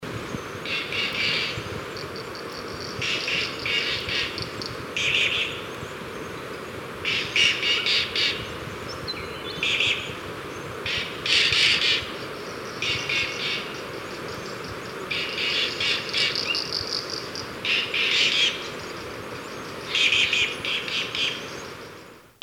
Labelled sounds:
Inca Jay (Cyanocorax yncas)
- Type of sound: call
- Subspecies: yncas
- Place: Napo: Cord. de los Guacamayos (1700-1800 m), Ecuador
- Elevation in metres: 1800
- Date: 1991-01-25